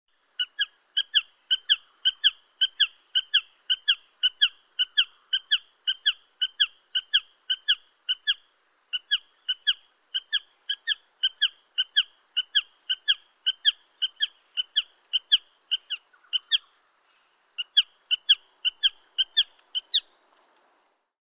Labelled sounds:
Magellanic Tapaculo (Scytalopus magellanicus)
- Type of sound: song
- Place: Termas de Chillan, VIII Región, Chile
- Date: 2018-12-02 09:30